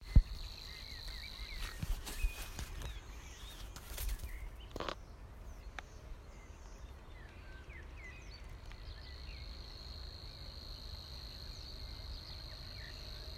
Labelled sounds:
Savi's Warbler (Locustella luscinioides)
- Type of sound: song
- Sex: male
- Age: adult
- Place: Moorlinse Buch, Berlin., Germany
- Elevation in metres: 50
- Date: 2023-05-21 18:30
- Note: Recorded from the tower at the south point of lake. In the reeds below to the west. A reed warbler and a great reed warbler were also present soon after but not at the time this recording was taken. So there was some territorial competition. Recording: no modifications; no enhancements. Large reed coverage of this area too. Very vocal with some breaks between songs. 25-28degrees celcius. Moderate wind